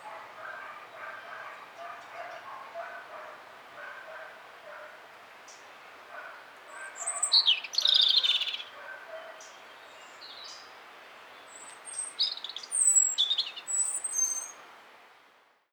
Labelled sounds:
European Robin (Erithacus rubecula)
- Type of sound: song